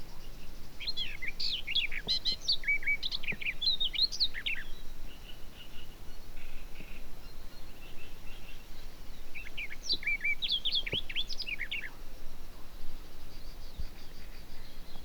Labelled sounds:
Barred Warbler (Curruca nisoria)
- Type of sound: song
- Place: Uckermark (near Schwedt/Oder), Gryfino County, Brandenburg, Germany
- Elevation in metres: 0
- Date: 2018-05-19 08:00